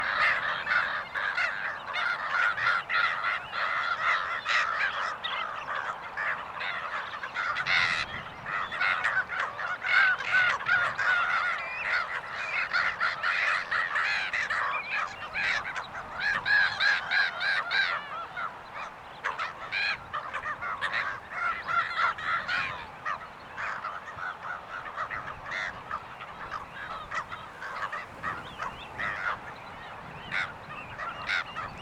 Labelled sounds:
Slender-billed Gull (Chroicocephalus genei)
- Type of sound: call, flight call
- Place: Baisse de cinq cent Francs, Camargue (Bouches du Rhône), France
- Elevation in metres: 0
- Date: 2023-04-27 20:00